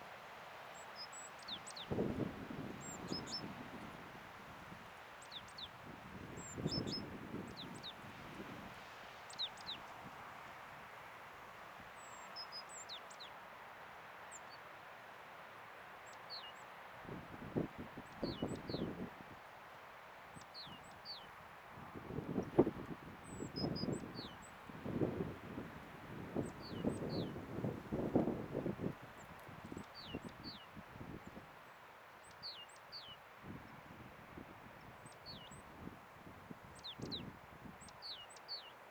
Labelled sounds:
Great Tit (Parus major)
- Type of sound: call, song
- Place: Bratislava, Bratislava IV, Bratislavský kraj, Slovakia
- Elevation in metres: 190
- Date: 2023-02-19 13:00
- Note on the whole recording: one bird sat on a small tree, cloudy, light rain, windy, +10 degrees Celsius, high-passed